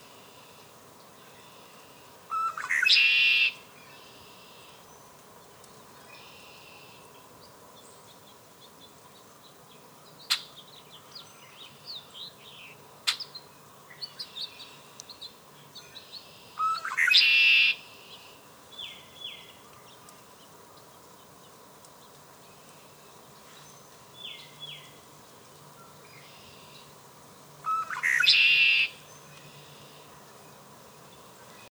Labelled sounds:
Red-winged Blackbird (Agelaius phoeniceus)
- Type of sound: call